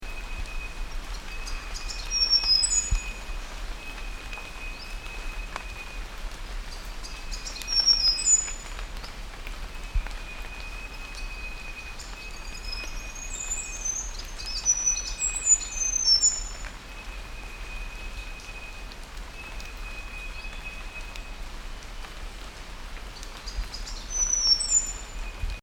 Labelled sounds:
Grey Fantail (Rhipidura albiscapa)
- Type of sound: song
- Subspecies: keasti
- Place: Mt Lewis, Atherton Tableland, Qld, Australia
- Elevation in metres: 1000